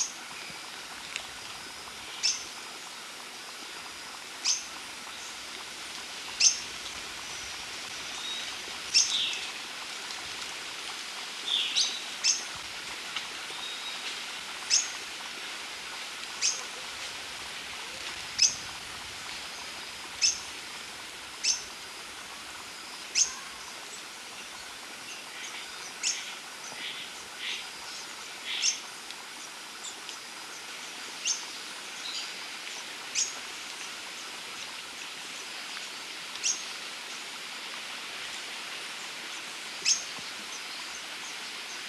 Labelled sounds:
Alagoas Tyrannulet (Phylloscartes ceciliae)